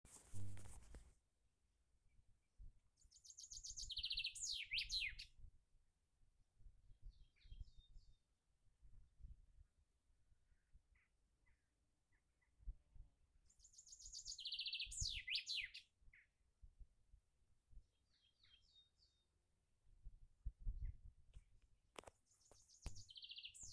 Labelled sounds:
Common Chaffinch (Fringilla coelebs)
- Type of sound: song
- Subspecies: solomkoi
- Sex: male
- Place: Donske, Ukraine
- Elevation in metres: 280
- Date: 2019-06-09 10:00